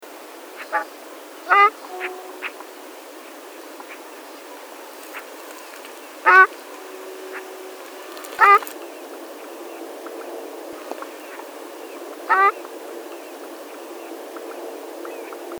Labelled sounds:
Ruddy Shelduck (Tadorna ferruginea)
- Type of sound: flight call
- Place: UB Ponds (sewage works) Ulaanbaatar, Mongolia
- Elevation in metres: 1300
- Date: 2013-05-15 16:00